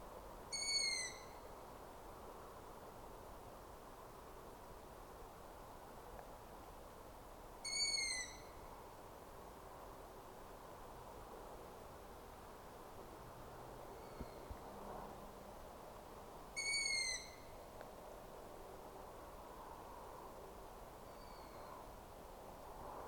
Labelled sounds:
Long-eared Owl (Asio otus)
- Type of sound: begging call